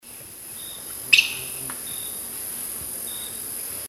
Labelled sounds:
Many-banded Aracari (Pteroglossus pluricinctus)
- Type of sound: call
- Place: Napo: Napo Galeras, Ecuador
- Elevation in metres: 1175
- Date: 2005-04-04 12:00